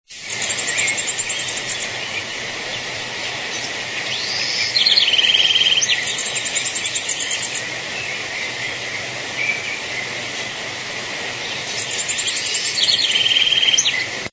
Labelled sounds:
Fawn-breasted Tanager (Pipraeidea melanonota)
- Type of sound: song
- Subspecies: melanonota
- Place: Parque Nacional Iguazú, Misiones, Argentina
- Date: 2005-11-06